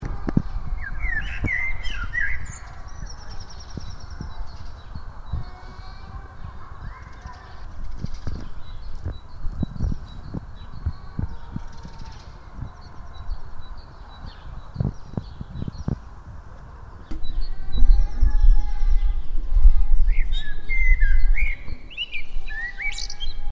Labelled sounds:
Common Blackbird (Turdus merula)
- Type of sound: song
- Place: Göttingen (Bovenden), Niedersachsen, Germany
- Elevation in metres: 160
- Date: 2018-04-08 17:30
- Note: Same male as XC412656, but one minute after